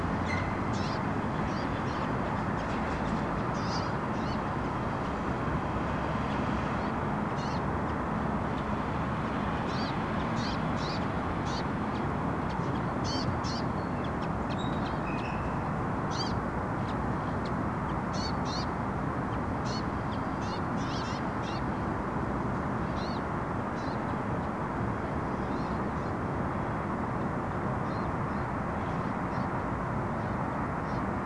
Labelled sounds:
Brambling (Fringilla montifringilla)
- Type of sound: nocturnal flight call
- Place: Marki, powiat wołomiński, mazowieckie, Poland
- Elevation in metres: 80
- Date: 2022-10-10 06:00